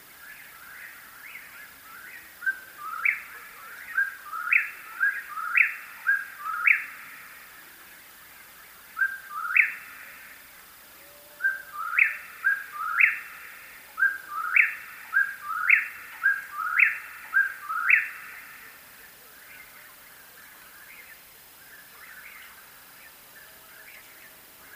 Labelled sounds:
Eastern Whip-poor-will (Antrostomus vociferus)